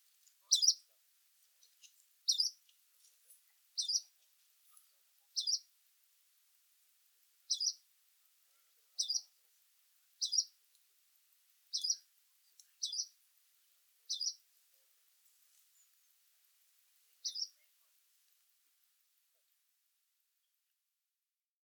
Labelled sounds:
Hume's Leaf Warbler (Phylloscopus humei)
- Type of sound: flight call